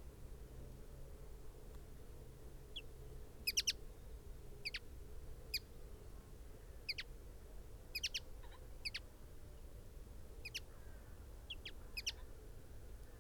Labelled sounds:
Common Linnet (Linaria cannabina)